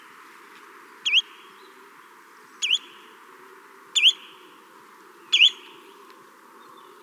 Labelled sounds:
Spotted Redshank (Tringa erythropus)
- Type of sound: flight call
- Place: Wevelgem, West-Vlaanderen, Vlaams Gewest, Belgium
- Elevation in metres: 20
- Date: 2015-04-05 12:00